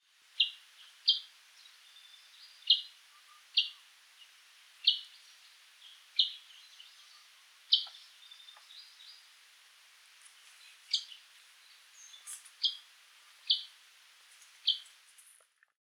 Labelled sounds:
Grey-crowned Warbler (Phylloscopus tephrocephalus)
- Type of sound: call
- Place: Phou Phanang (SW slope), Vientiane Prefecture, Laos
- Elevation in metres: 300
- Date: 2023-01-02 08:15